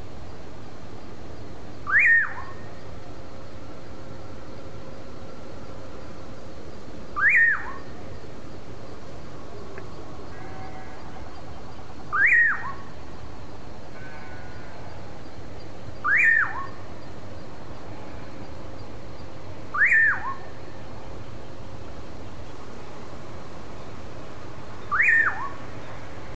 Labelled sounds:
Pauraque (Nyctidromus albicollis)
- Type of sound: call